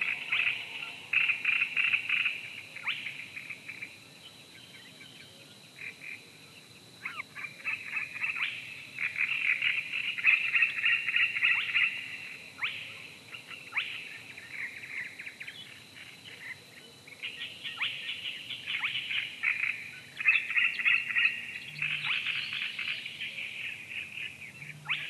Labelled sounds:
Great Reed Warbler (Acrocephalus arundinaceus)
- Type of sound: song